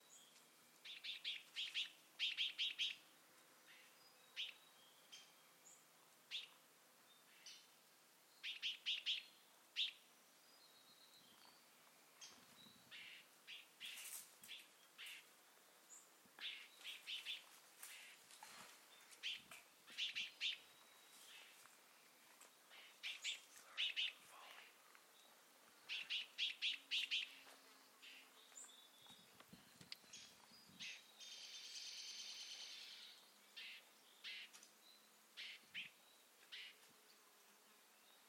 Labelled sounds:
Bewick's Wren (Thryomanes bewickii)
- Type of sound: call
- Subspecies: eremophilus
- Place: Bill Williams River NWR, Arizona, United States
- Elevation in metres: 150
- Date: 2014-03-20 09:20
- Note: Pair calling near a possible nest location, medium-dense understory saltcedar forest with some craggy willows mixed in. Natural intervals